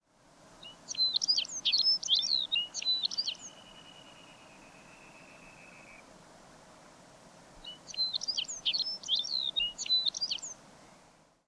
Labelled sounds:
Lapland Longspur (Calcarius lapponicus)
- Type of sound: song
- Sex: male
- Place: Stekenjokk, Lappland, Sweden
- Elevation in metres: 800
- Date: 2020-06-11 06:00